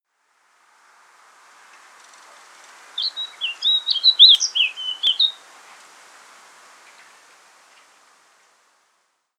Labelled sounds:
Eurasian Blackcap (Sylvia atricapilla)
- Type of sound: flight call, nocturnal flight call
- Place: Arnhem, Arnhem, Gelderland, Netherlands
- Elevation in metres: 10
- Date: 2019-04-02 23:33